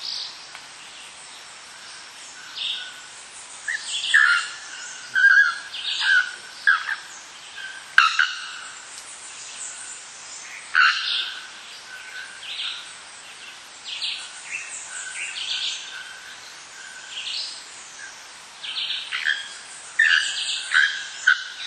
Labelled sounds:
Bare-throated Bellbird (Procnias nudicollis)